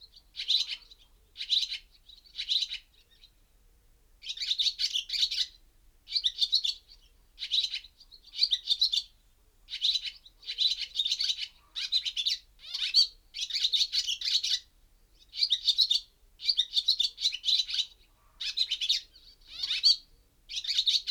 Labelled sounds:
Barn Swallow (Hirundo rustica)
- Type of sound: song